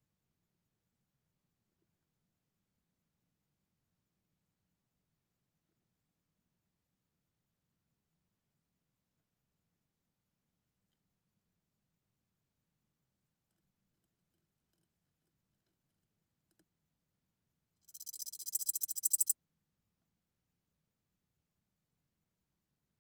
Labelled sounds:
Pholidoptera littoralis
- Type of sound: calling song